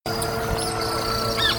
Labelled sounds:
Straneck's Tyrannulet (Serpophaga griseicapilla)
- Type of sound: song
- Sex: male
- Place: Laurentino, Santa Catarina, Brazil
- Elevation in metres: 340
- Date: 2019-06-08 11:30